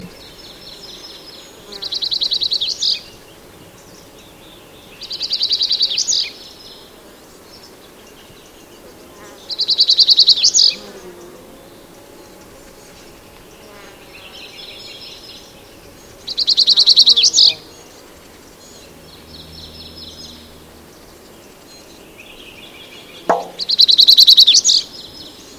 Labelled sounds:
MacGillivray's Warbler (Geothlypis tolmiei)
- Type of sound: song
- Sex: male
- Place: Buckhorn Campground, San Gabriel Mountains, Los Angeles County, California, United States
- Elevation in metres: 2000
- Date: 2016-06-28 10:47
- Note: Two MacGillivray's warblers Recorded at the Burkhart Trailhead about 200 meters downhill from the campground. One is close and loud; the other (which vocalizes first with a different song) is fainter. Habitat: montane creek with white alder, willows, montane chaparral, white fir, Jeffrey pine, sugar pine, incense cedar, and canyon live oak. Equipment: Sony PCM-M10 recorder, Sennheiser ME62 microphone, and a Telinga 22 inch dish. Modifications to the file: cropped. The sound of a cable bouncing off the dish is also audible. Arg